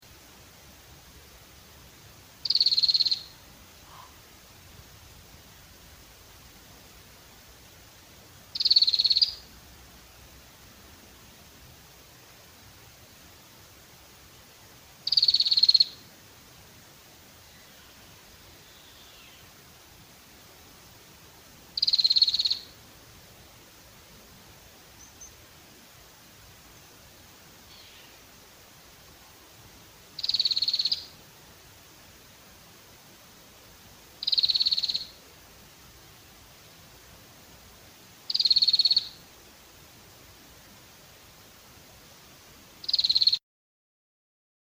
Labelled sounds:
Thorn-tailed Rayadito (Aphrastura spinicauda)
- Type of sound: drumming
- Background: Milvago chimango (tiuque )
- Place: Laguna verde, Región de Valparaíso, Chile
- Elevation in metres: 170
- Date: 2019-08-04 12:24
- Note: Registro realizado a unos kms de la Laguna Piuke en el sector del mirador cercano de la Universidad Santa María . Recinto protegido por consejo recotores de univerisades . Fue intenso y continuo